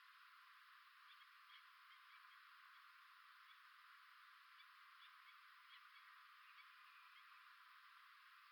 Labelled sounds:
Black-winged Stilt (Himantopus himantopus)
- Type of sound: nocturnal flight call
- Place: Plaça Vila VNG - Catalunya, Spain
- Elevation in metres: 20
- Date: 2020-04-09 05:24